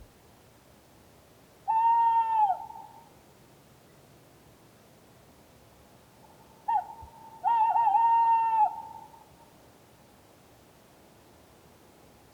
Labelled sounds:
Tawny Owl (Strix aluco)
- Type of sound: song